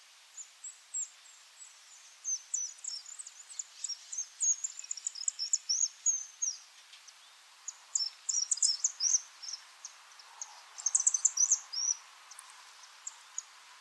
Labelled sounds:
Vaux's Swift (Chaetura vauxi)
- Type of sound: call
- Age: adult, uncertain
- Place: Kalkar Quarry area, Santa Cruz, Santa Cruz County, California, United States
- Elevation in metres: 110
- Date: 2022-05-05 18:39
- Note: These swifts were recorded as they flew over a neighborhood in the evening. The area was primarily covered in houses, streets, and ornamental plants, though it is near a few more varied habitats. To the southwest is a reed- and willow-filled marsh in an abandoned quarry, whereas meadows variably populated by grasses and occasional shrubs like coyote brush are found to the north. A nearby forest is largely made up of a variety of evergreen trees such as coast live oak, coast redwood, and Douglas-fir. My recording was made at dusk in clear weather. The light was decent, but fading rather quickly. The swifts were acrobatically swooping overhead, presumably either interacting with one another in some way or chasing aerial prey. I modified this recording extensively, using Audacity to reduce noise, increase volume, and cut out excess non-swift sounds